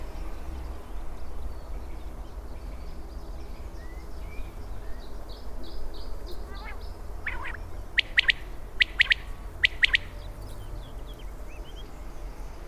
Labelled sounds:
Common Quail (Coturnix coturnix)
- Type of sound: call, song
- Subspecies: coturnix
- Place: Los Rodeos (La Laguna), Tenerife, Canary Islands, Spain
- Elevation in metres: 700
- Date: 2019-05-04 13:00